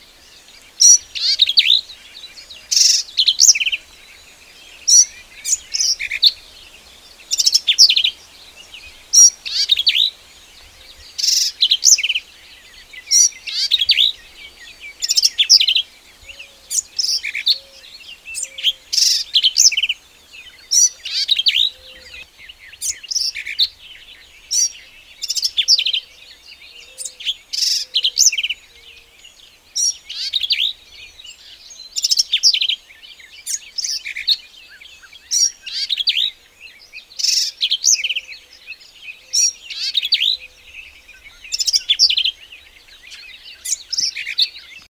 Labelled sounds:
Black-capped Vireo (Vireo atricapilla)
- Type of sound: song